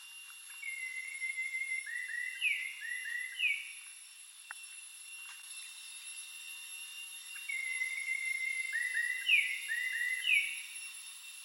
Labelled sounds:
Yellowish Bulbul (Hypsipetes everetti)
- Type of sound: song
- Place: PICOP, Bislig, Mindanao, Philippines
- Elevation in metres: 160
- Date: 2016-05-29 11:00